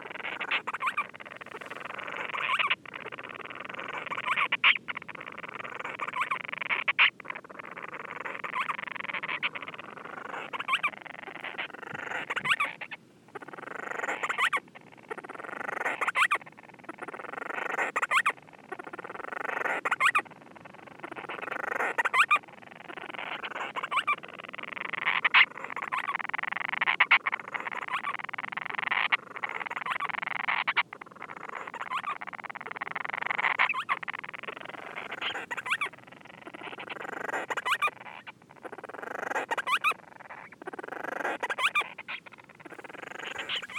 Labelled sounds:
Band-rumped Storm Petrel (Hydrobates castro)
- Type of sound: song